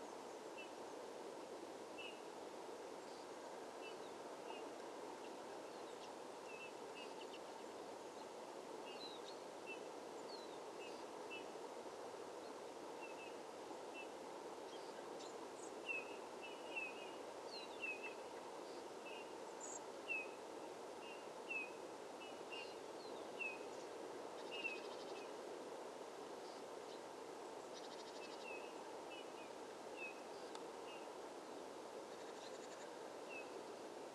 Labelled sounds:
Eurasian Bullfinch (Pyrrhula pyrrhula)